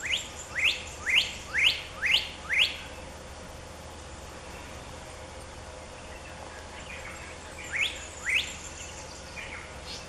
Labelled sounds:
Olive Whistler (Pachycephala olivacea)
- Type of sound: song